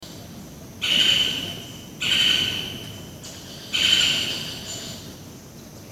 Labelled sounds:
Velasquez's Woodpecker (Melanerpes santacruzi)
- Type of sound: call
- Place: Cuilapa- El Marillo ANP Barra de Santiago, Ahuachapán, El Salvador
- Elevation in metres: 20
- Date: 2016-11-15 07:47